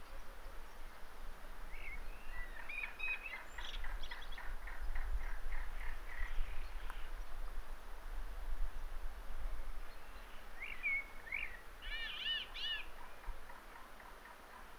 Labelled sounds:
Common Blackbird (Turdus merula)
- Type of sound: song